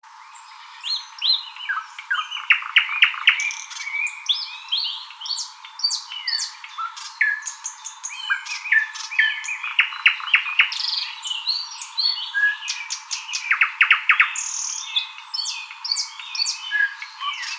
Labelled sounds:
Thrush Nightingale (Luscinia luscinia)
- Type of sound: song
- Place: Cheboksary, gorod Cheboksary, Республика Чувашская - Чувашия, Russian Federation
- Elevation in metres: 190
- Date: 2014-05-26 20:00